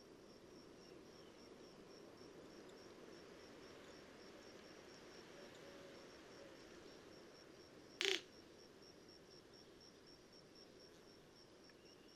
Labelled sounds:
Greater Roadrunner (Geococcyx californianus)
- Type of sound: bill rattle